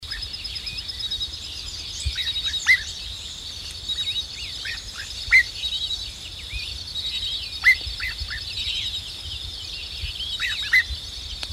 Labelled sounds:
Maranon Crescentchest (Melanopareia maranonica)
- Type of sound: call, song
- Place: Zamora-Chinchipe: SE Zumba: turnoff to Chito on La Chonta - El Chorro road, Ecuador
- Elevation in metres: 1150
- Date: 2003-02-09 06:20